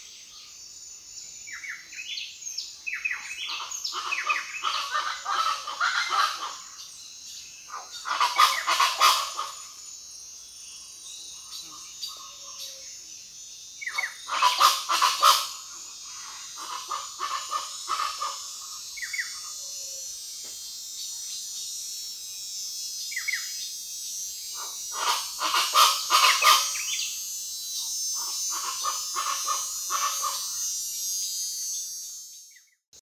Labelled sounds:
Little Chachalaca (Ortalis motmot)
- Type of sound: song